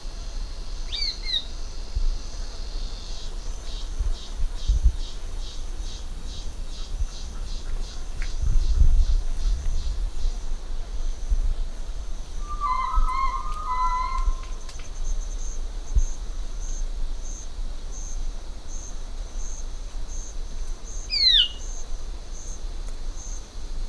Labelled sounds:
Band-tailed Manakin (Pipra fasciicauda)
- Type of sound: song